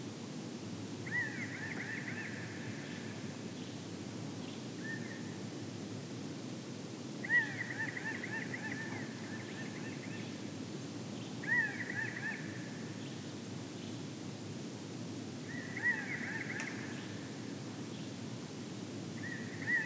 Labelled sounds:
Pinyon Jay (Gymnorhinus cyanocephalus)
- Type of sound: song
- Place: Mono Mills, Mono County, California, United States
- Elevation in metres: 2400
- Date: 2020-07-22 06:00